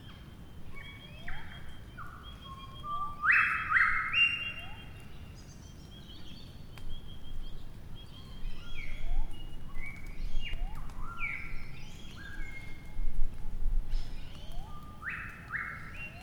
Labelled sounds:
Albert's Lyrebird (Menura alberti)